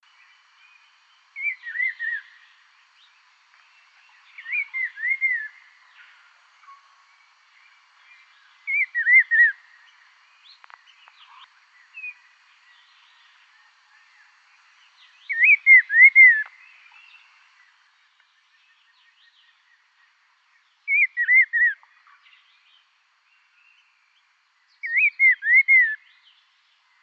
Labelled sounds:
Slate-colored Grosbeak (Saltator grossus)
- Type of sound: song
- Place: ACTS, Loreto, Peru
- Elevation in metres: 110
- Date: 2015-05-23 08:30